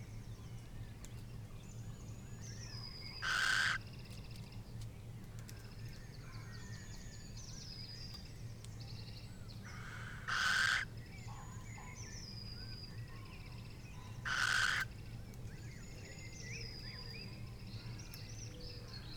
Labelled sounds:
Little Owl (Athene noctua)
- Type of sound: call